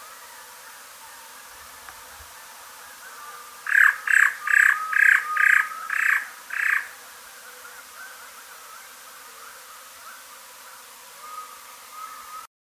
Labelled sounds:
Great Antshrike (Taraba major)
- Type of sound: song